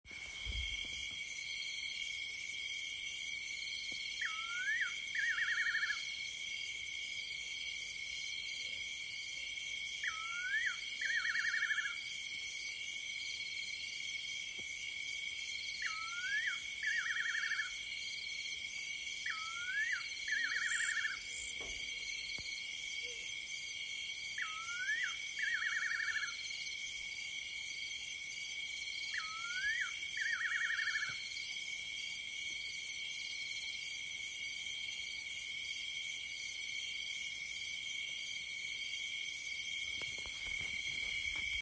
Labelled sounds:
Black-shouldered Nightjar (Caprimulgus nigriscapularis)
- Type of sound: song
- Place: Gatsibo, Eastern Province, Rwanda
- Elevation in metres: 1300
- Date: 2022-05-09 18:30